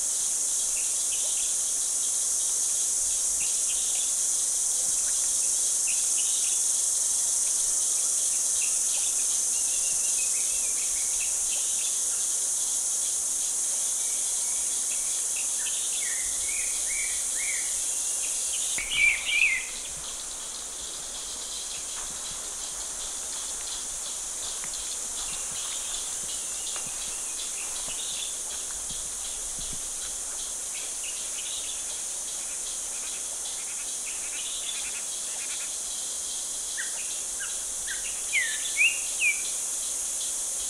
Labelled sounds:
Long-billed Bernieria (Bernieria madagascariensis)
- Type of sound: song